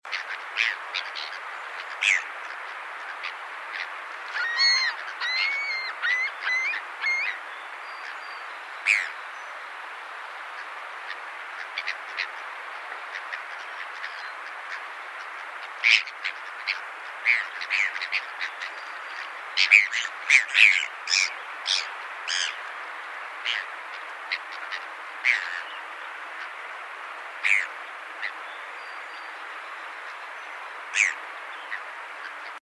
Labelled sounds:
Bonaparte's Gull (Chroicocephalus philadelphia)
- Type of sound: call
- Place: Cape May NJ, United States
- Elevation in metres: 0
- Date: 2010-03-09